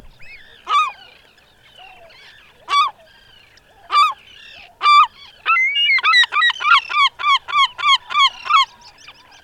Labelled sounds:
American Herring Gull (Larus smithsonianus)
- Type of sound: Long call
- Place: South Beach, Chatham, Barnstable County, Massachusetts, United States
- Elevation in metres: 0
- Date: 2010-08-07
- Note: Long call given by adult standing on the beach